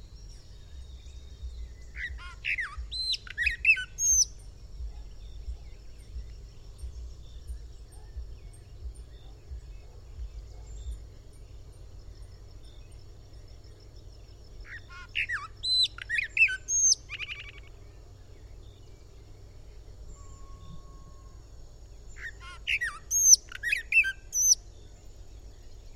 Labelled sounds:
Blue Mockingbird (Melanotis caerulescens)
- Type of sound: song